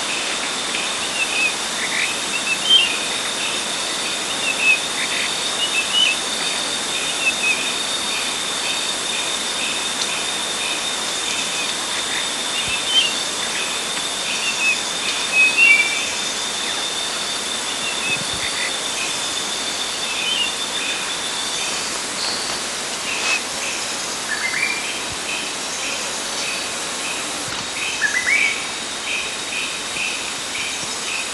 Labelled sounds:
White-starred Robin (Pogonocichla stellata)
- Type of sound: song